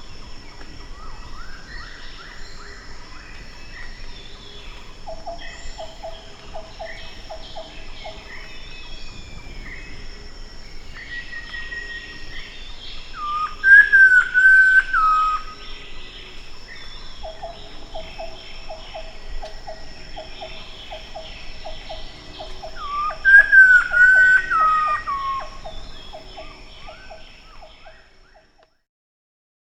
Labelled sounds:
Black-throated Wren-Babbler (Turdinus atrigularis)
- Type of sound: song